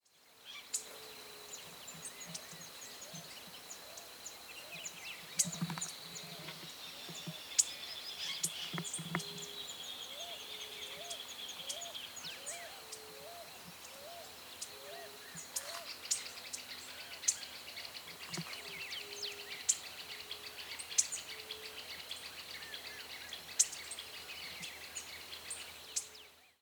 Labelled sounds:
Black-capped Warbling Finch (Microspingus melanoleucus)
- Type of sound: alarm call
- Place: Florida, Santa Cruz, Bolivia
- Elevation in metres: 1400
- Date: 2015-08-26 10:00